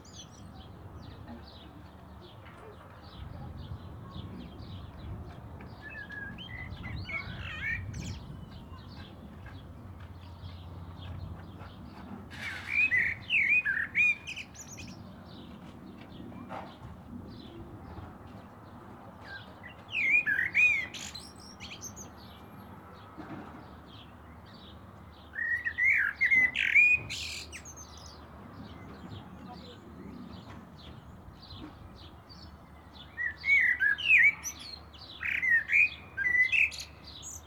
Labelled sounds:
Common Blackbird (Turdus merula)
- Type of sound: song